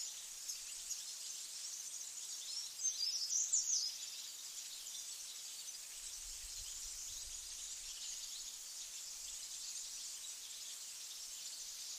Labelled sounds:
Short-toed Treecreeper (Certhia brachydactyla)